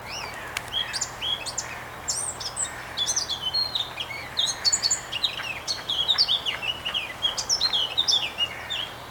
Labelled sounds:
Eurasian Blackcap (Sylvia atricapilla)
- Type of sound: song
- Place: Augarten, Wien, Austria
- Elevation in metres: 180
- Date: 2011-04-05 08:47
- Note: Remembird recording